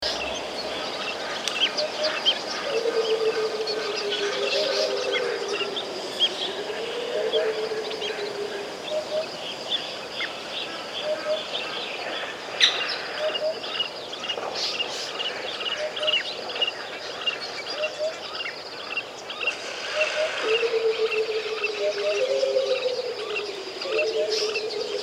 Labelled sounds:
Burchell's Coucal (Centropus burchellii)
- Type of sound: song
- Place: Chiredzi, Masvingo Province, Zimbabwe
- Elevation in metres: 300
- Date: 2019-12-06 05:00